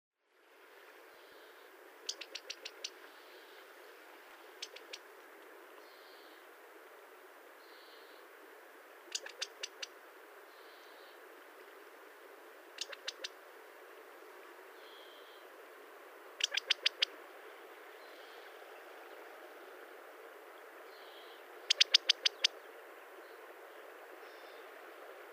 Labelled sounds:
California Quail (Callipepla californica)
- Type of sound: call
- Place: Palm Canyon, Borrego Springs, San Diego County, California, United States
- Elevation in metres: 400
- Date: 2013-04-19 08:46